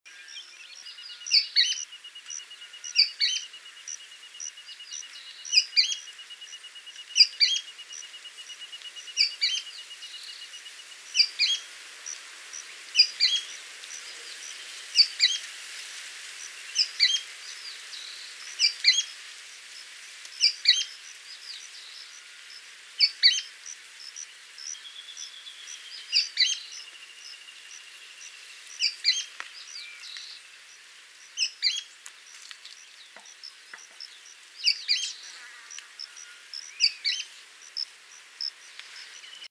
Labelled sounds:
Sooty-fronted Spinetail (Synallaxis frontalis)
- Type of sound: song
- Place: Serra dos Carajás. Road to Salobo, Brazil
- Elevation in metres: 700
- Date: 2005-10-23 09:25